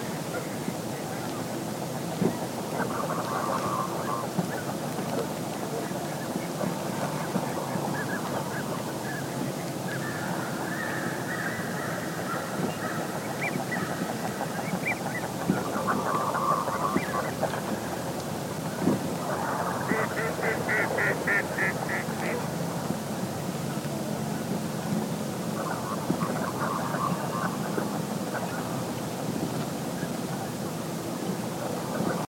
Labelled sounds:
Common Merganser (Mergus merganser)
- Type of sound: males displaying to a female